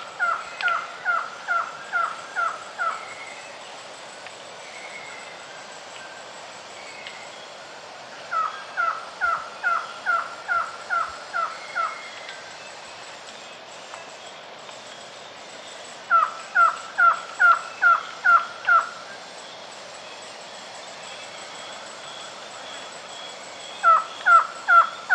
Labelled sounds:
White-shouldered Antshrike (Thamnophilus aethiops)
- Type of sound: song